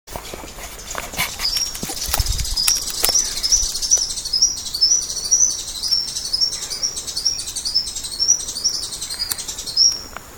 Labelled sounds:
Plumbeous Warbler (Setophaga plumbea)
- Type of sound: song
- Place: Syndicate Preserve, Dominica
- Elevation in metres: 600
- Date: 2009-10-24 16:08
- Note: Natural song, singer identified by sight. The cyclical quality of the fast part of the song is typical. XC103864 and XC103865 are probably same individual, but I am not sure